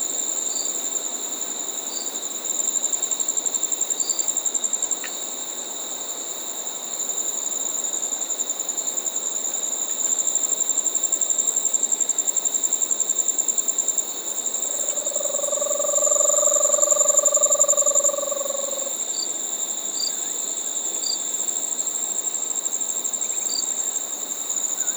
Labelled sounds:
Eastern Screech Owl (Megascops asio)
- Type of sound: song